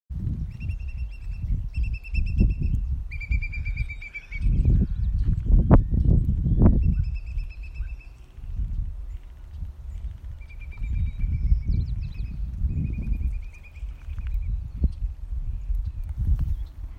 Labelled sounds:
Hudsonian Whimbrel (Numenius hudsonicus)
- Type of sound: alarm call, flight call
- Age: adult
- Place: Stanwood, Snohomish County, Washington, United States
- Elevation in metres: 10
- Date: 2021-04-24 15:54
- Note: Recorded with Voice Record Pro on iPhone7, normalized to -3dB and converted to mp3. Beginning and end trimmed to remove noises by the recordist but otherwise no modifications. We encountered a field in which 50 or so Whimbrels were feeding. These were the calls they made as they flew away, unsure whether they were alarmed and flushed by the train that passed by on the nearby railroad tracks or whether they were ready to move on anyway